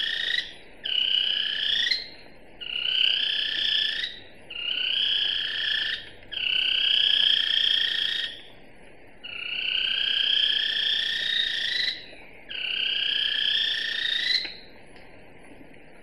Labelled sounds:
Spillmann's Tapaculo (Scytalopus spillmanni)
- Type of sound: call